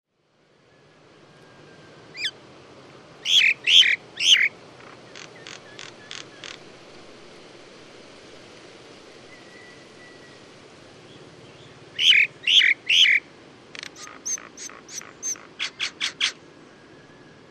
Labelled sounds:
Common Myna (Acridotheres tristis)
- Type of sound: call
- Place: New Zealand Arutanga, Aitutaki, Cook Islands, New Zealand
- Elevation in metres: 10
- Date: 2012-07-24 14:02